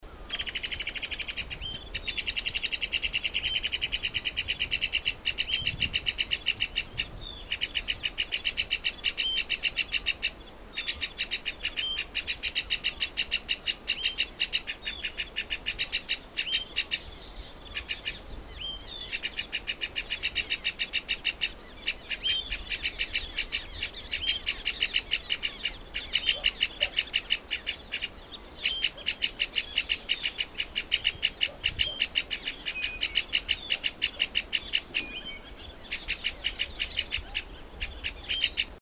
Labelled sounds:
Rufous Sibia (Heterophasia capistrata)
- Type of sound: alarm call
- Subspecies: capistrata
- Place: Rhododendron forest, Vinyak, Uttarakhand, India
- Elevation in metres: 2200
- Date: 2011-03-02
- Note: One of two birds in a flowering Rhododendron